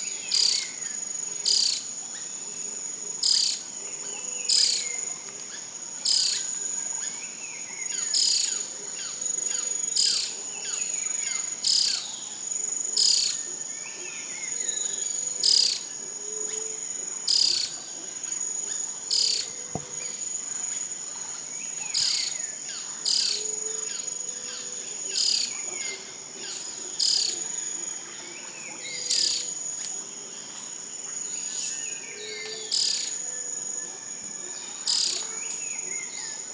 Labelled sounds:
Spotted Antbird (Hylophylax naevioides)
- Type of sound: song